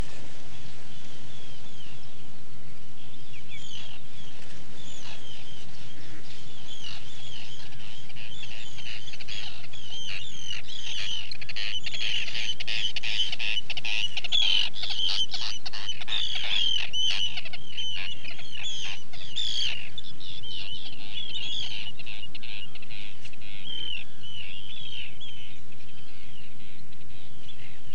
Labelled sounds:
Arctic Tern (Sterna paradisaea)
- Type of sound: flight call
- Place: Carne, Wexford, County Wexford, Ireland
- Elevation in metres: 0
- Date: 2022-07-14 07:30